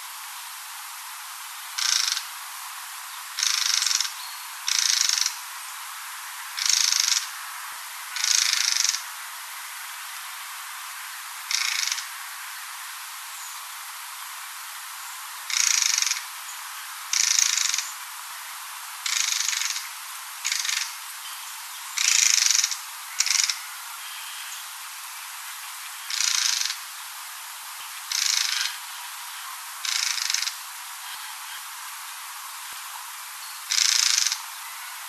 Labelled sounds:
Mistle Thrush (Turdus viscivorus)
- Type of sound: call